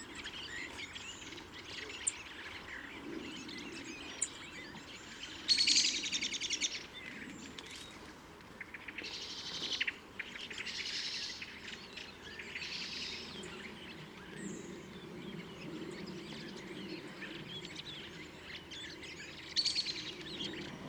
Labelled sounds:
Redwing (Turdus iliacus)